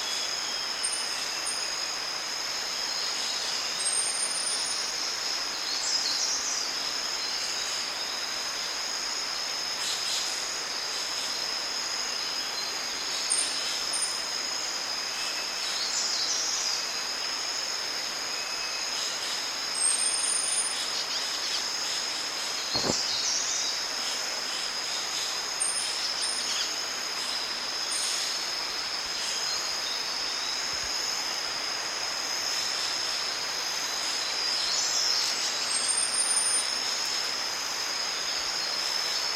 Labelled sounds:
Timor Stubtail (Urosphena subulata)